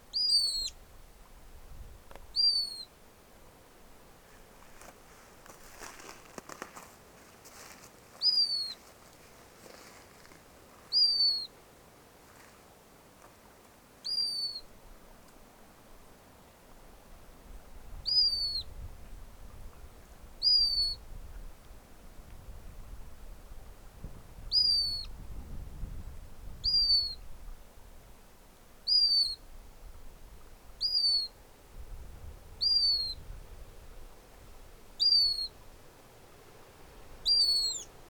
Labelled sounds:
Mouse-colored Thistletail (Asthenes griseomurina)
- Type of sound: call